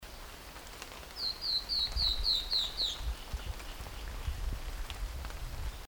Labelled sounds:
Star-throated Antwren (Rhopias gularis)
- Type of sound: song
- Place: Parque Nacional Itatiaia (Hotel Simon), Rio de Janeiro, Brazil
- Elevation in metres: 1080
- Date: 2004-02-23